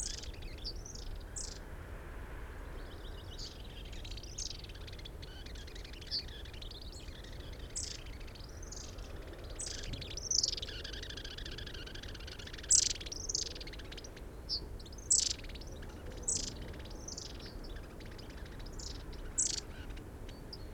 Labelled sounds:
Long-tailed Tit (Aegithalos caudatus)
- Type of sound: call